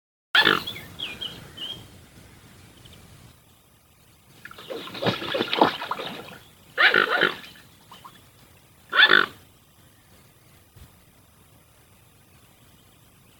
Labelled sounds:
Mute Swan (Cygnus olor)
- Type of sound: call, wingbeats while on the water
- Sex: male
- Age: adult
- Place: Great Britain (near Surlingham), Norfolk, England, United Kingdom
- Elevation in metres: 0
- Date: 2021-06-13 13:45